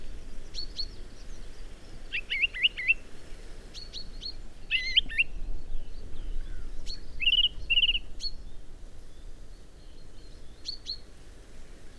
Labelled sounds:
Song Thrush (Turdus philomelos)
- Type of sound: song
- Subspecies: clarkei
- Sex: male
- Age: adult
- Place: Ryedale District (near Helperthorpe), North Yorkshire, England, United Kingdom
- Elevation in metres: 80
- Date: 2023-02-24 06:26